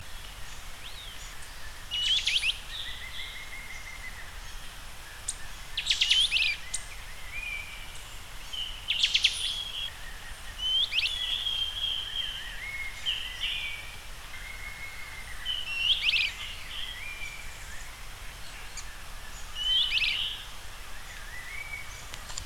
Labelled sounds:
Long-tailed Tyrant (Colonia colonus)
- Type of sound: song
- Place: Intervales National Park, Sao Paulo, Brazil
- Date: 2004-08-05 10:45
- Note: ID certainty 100%. (Archiv. tape 331 side A track 26 seq. B)